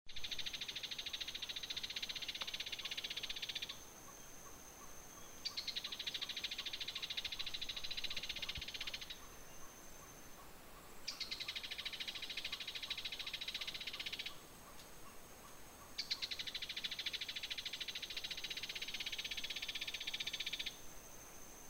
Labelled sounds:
Trilling Gnatwren (Ramphocaenus melanurus)
- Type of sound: call
- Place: Pipeline Road, Panama
- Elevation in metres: 70
- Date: 2008-02-25 10:00
- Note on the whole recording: Calling while actively moving through vines and tangles about 4m off the ground along forest edge